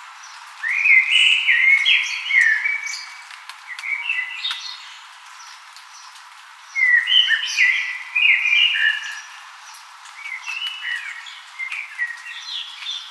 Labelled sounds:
Common Blackbird (Turdus merula)
- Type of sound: song